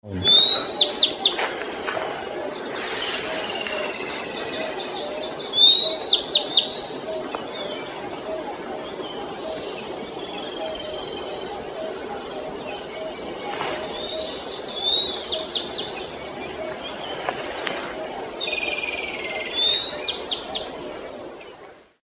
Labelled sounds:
Grey Bunting (Emberiza variabilis)
- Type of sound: song
- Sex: male
- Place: Ust-Bolsheretsky District, Kamchatka Krai, Russian Federation
- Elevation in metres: 30
- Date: 2019-07-01 07:00
- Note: Perhaps Grey Bunting?